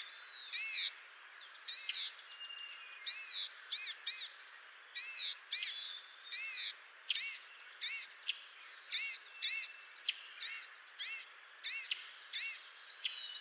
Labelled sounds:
Blue-grey Gnatcatcher (Polioptila caerulea)